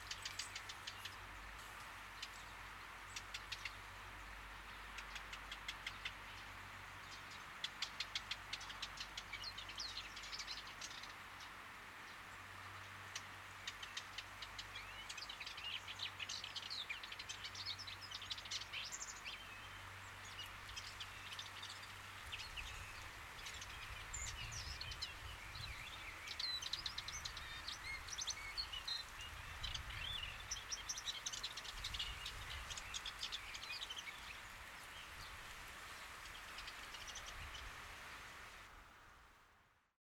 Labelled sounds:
Western Subalpine Warbler (Curruca iberiae)